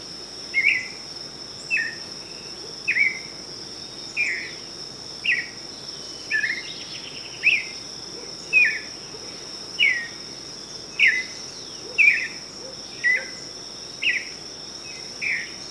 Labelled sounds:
Maranon Thrush (Turdus maranonicus)
- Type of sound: song